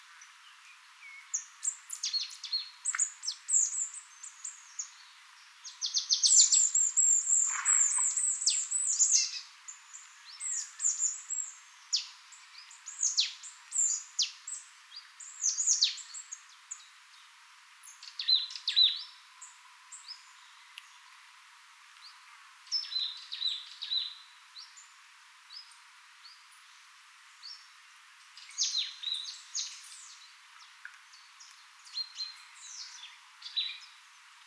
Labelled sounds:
Marsh Tit (Poecile palustris)
- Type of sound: call, song
- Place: Görlitz (near Rietschen), Dresden, Sachsen, Germany
- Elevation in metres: 150
- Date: 2017-08-03 07:00